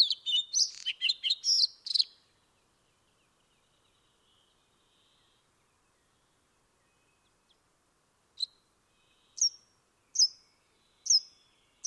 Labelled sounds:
Bluethroat (Luscinia svecica)
- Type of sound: song